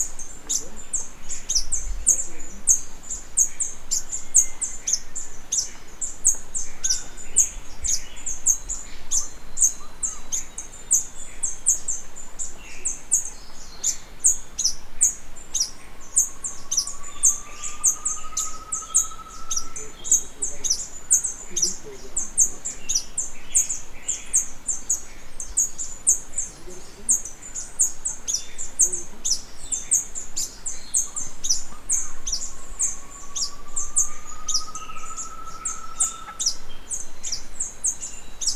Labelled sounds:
Green-crowned Plovercrest (Stephanoxis lalandi)
- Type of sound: song